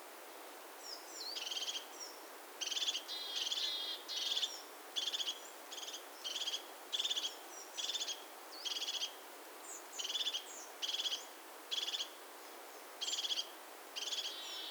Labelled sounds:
European Crested Tit (Lophophanes cristatus)